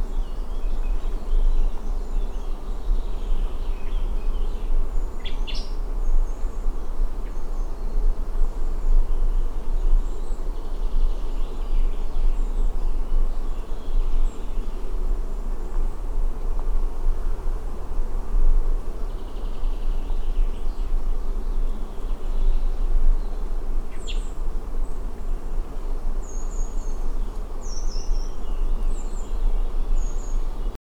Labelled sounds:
Common Blackbird (Turdus merula)